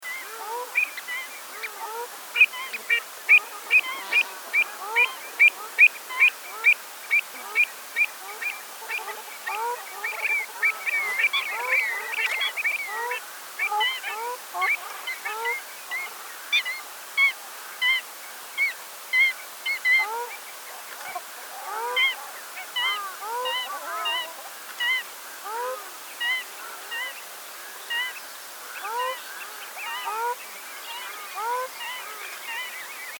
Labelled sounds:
Pied Avocet (Recurvirostra avosetta)
- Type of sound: call
- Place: Bayankhongor, Mongolia
- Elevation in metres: 1300
- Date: 2017-05-29 04:34